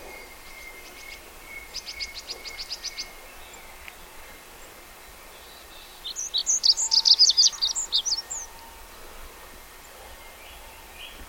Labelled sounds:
Olive-backed Pipit (Anthus hodgsoni)
- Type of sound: song